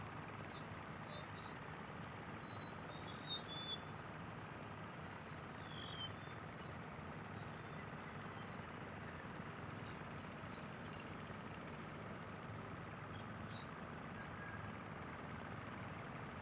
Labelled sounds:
Golden-bellied Gerygone (Gerygone sulphurea)
- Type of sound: song
- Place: Panan private resort, Philippines
- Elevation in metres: 10
- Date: 2023-03-30 06:03
- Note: In a small village between rice fields and the ocean. Singing from a dense tree canopy. 8dB noise reduction and 650kHz highpass filter due to heavy background noise